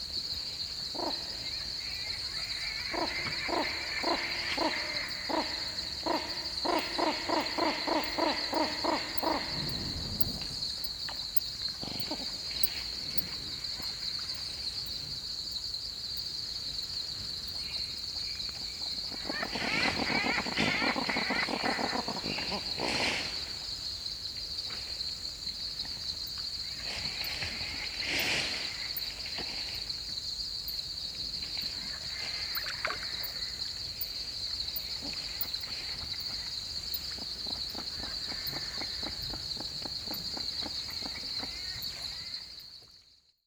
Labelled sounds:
Raja Shelduck (Radjah radjah)
- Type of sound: call